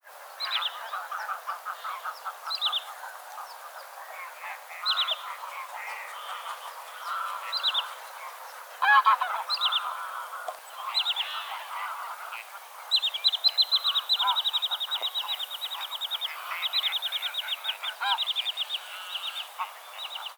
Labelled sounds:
Wood Sandpiper (Tringa glareola)
- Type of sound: call
- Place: Wetteraukreis (near Echzell), Darmstadt, Hessen, Germany
- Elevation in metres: 120
- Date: 2023-08-11 19:30